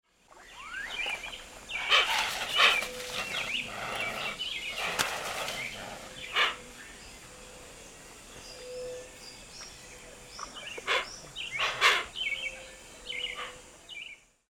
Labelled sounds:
Hoatzin (Opisthocomus hoazin)
- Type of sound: call
- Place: Cocha Machuwasi, Manu, Madre de Dios, Peru
- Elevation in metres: 480
- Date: 2016-12-27